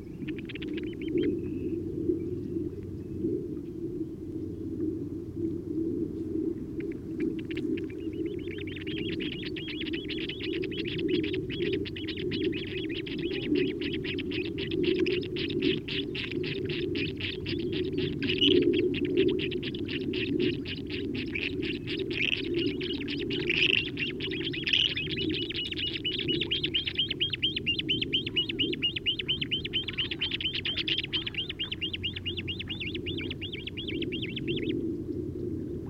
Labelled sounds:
Clark's Grebe (Aechmophorus clarkii)